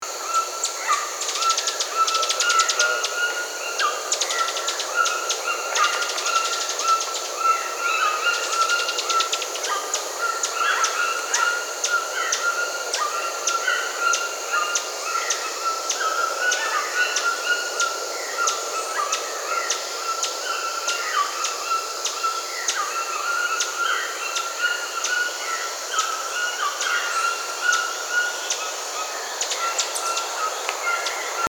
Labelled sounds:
Fiery Topaz (Topaza pyra)
- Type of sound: call
- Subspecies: amaruni
- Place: Yasuní Research Station, Parque Nacional Yasuní, Orellana, Ecuador
- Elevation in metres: 280
- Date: 2008-01-09 07:10
- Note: calls from a young male foraging at and defending flowers high in a tree